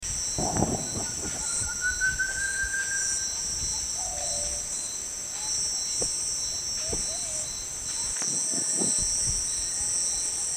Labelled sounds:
Thicket Antpitta (Hylopezus dives)
- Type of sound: song
- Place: Departamento de Choco; on the road between (the high sabana and El Valle), c.400 m past the airport, Colombia